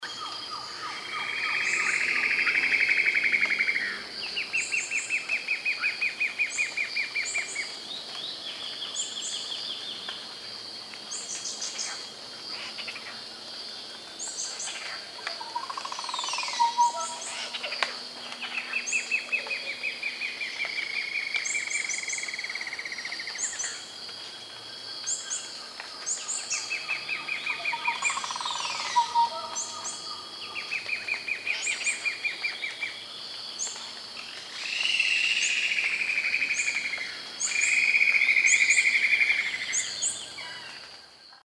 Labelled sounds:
Cinnamon-throated Woodcreeper (Dendrexetastes rufigula)
- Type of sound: song
- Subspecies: moniliger
- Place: Floresta Amazonica Hotel, Alta Floresta, MT, Brazil
- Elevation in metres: 300
- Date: 2000-09-17 06:10